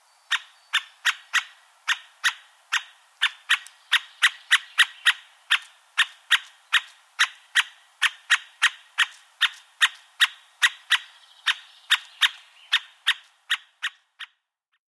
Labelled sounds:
Eurasian Three-toed Woodpecker (Picoides tridactylus)
- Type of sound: alarm call